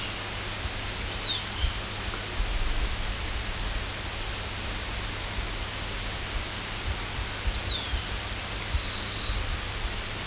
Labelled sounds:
Ruddy-tailed Flycatcher (Terenotriccus erythrurus)
- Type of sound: song
- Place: Cocha Cashu Biological Station, Manu National Park, Peru
- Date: 2001-08-18
- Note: first note played back, and bird gave note again plus trill; 3 s of noise inbetween cut out. Habitat: Evergreen lowland forest, Flood plain forest. Ref: CC3A235